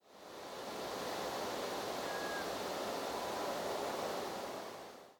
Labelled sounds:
Eurasian Scops Owl (Otus scops)
- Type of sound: nocturnal flight call
- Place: Tarnos, Landes, Nouvelle-Aquitaine, France
- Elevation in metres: 40
- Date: 2020-08-19 04:18
- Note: Filters used : high pass filter : 1500 kHz - 12 dB, amplify : 15dB, fade in, fade out